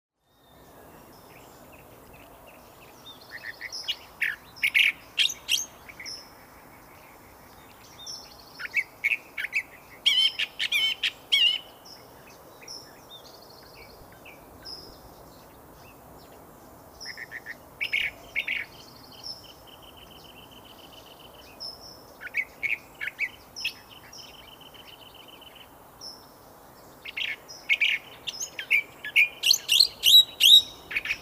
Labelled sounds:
California Thrasher (Toxostoma redivivum)
- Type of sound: call
- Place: Navajo Canyon Open Space Preserve, San Diego, San Diego County, California, United States
- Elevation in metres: 60
- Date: 2017-01-10 09:05